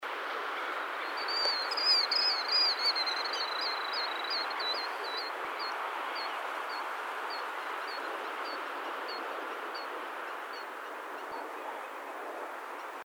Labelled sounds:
Killdeer (Charadrius vociferus)
- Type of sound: call
- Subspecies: peruvianus
- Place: Ventanilla Beach, Lima dept., Peru
- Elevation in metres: 2
- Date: 2011-06-24 15:35
- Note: Alarm calls given by birds probably flushed up by a large flock of Chroicocephalus serranus that was put up by a passing moto-taxi. At the parking lot pools just behind sand dunes from beach